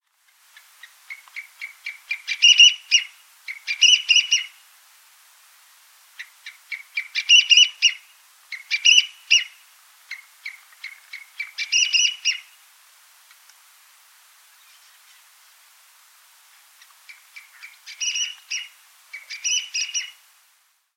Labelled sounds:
Red-winged Francolin (Scleroptila levaillantii)
- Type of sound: call
- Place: Near Martindale, Eastern Cape, South Africa
- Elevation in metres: 240
- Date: 2018-06-02 08:15
- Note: Calling from long grass at the base of a small shrub. Some intervals between calls were shortened slightly